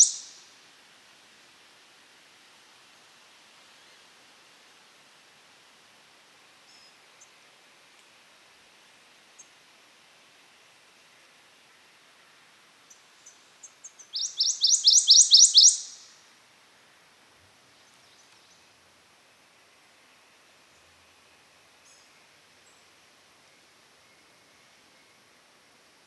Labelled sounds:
Prothonotary Warbler (Protonotaria citrea)